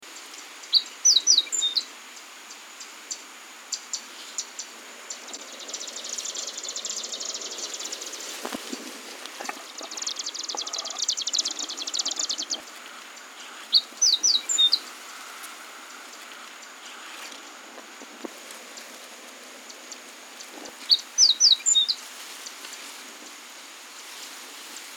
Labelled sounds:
Japanese Reed Bunting (Emberiza yessoensis)
- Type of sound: song
- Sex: male
- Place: Tonegawa, Chiba Prefecture, Japan
- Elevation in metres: 0
- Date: 2013-06-29 09:30